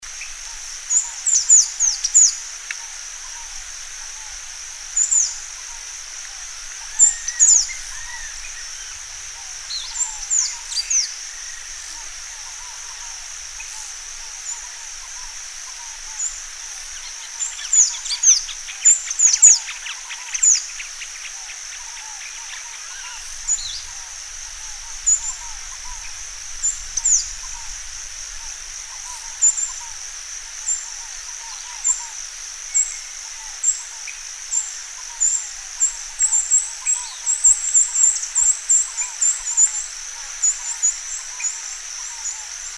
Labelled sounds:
Chestnut-vented Conebill (Conirostrum speciosum)
- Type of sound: canto
- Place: Área 3 - Consultoria Terracal, Guadalupe-PI, Piauí, Brazil
- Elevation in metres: 180
- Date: 2015-03-14 07:25